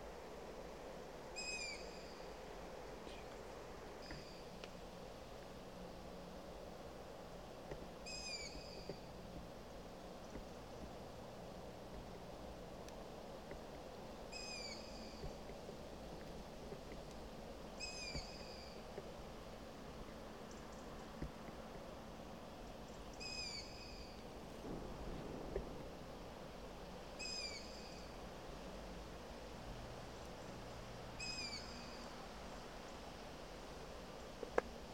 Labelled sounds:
Long-eared Owl (Asio otus)
- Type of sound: begging call